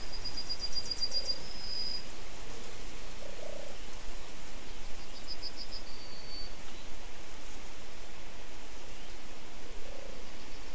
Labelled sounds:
Yellowhammer (Emberiza citrinella)
- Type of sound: song